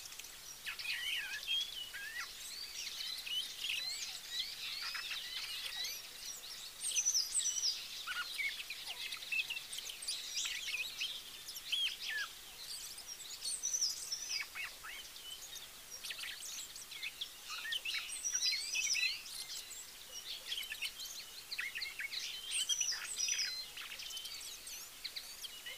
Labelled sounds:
Common Linnet (Linaria cannabina)